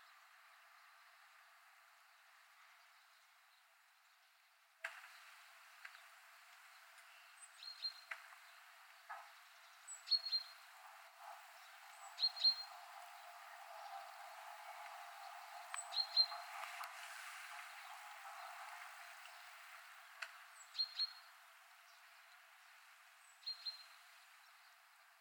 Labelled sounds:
Great Tit (Parus major)
- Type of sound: song